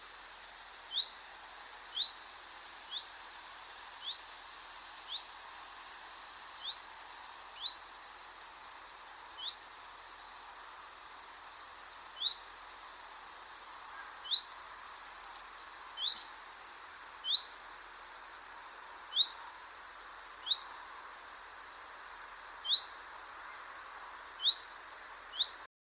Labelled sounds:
Common Chiffchaff (Phylloscopus collybita)
- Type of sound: call
- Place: Dommeilplantsoen, near Genneper Parken, Eindhoven, Noord-Brabant, Netherlands
- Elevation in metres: 20
- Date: 2020-09-12 11:59